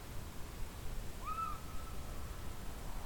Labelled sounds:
Little Owl (Athene noctua)
- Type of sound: nocturnal flight call
- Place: Gmina Dębica (near Dębica), Powiat dębicki, Podkarpackie, Poland
- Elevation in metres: 320
- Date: 2022-07-18 01:30